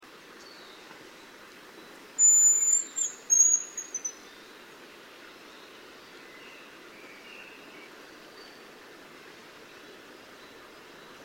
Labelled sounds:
Hazel Grouse (Tetrastes bonasia)
- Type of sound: song
- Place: Tivedens National Park, Västergötland, Sweden
- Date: 2010-04-24 10:14